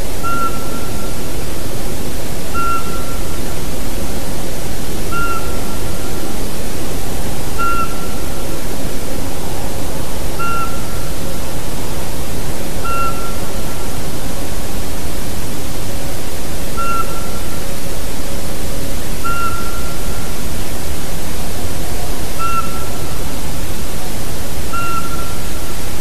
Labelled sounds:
Eurasian Pygmy Owl (Glaucidium passerinum)